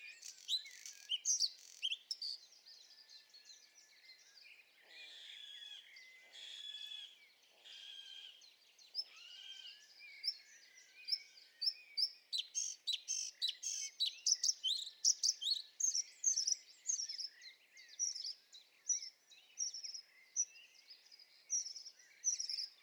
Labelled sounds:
Bluethroat (Luscinia svecica)
- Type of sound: song